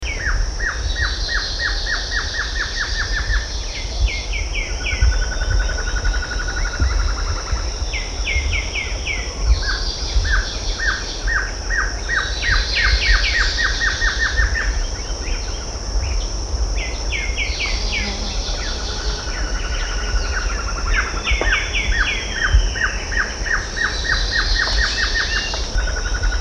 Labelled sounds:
Glossy Antshrike (Sakesphorus luctuosus)
- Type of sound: song
- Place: Mato Grosso; Rio Teles Peres, near Rio Cristalino, Brazil
- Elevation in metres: 240
- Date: 1996-11-12 07:00